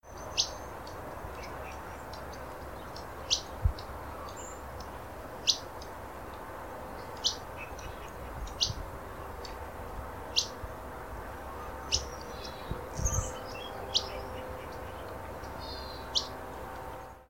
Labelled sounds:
Least Flycatcher (Empidonax minimus)
- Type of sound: call
- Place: Davis, CA, United States
- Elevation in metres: 20
- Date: 2020-03-17 12:30